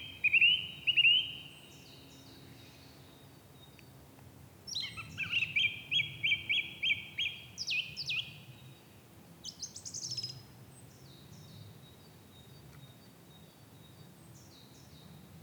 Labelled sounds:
Song Thrush (Turdus philomelos)
- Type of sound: song